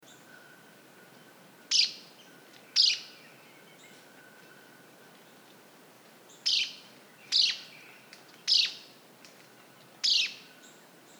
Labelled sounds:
Black-capped Foliage-gleaner (Philydor atricapillus)
- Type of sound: call
- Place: Reserva Biológica do Tinguá, Nova Iguaçu, RJ, Brazil
- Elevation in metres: 830
- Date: 2017-07-17 15:00
- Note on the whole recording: Two individuals were foraging. Only one was vocalizing. Spontaneuos calls